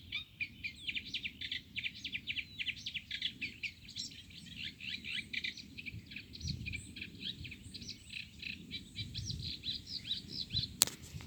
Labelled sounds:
Eurasian Reed Warbler (Acrocephalus scirpaceus)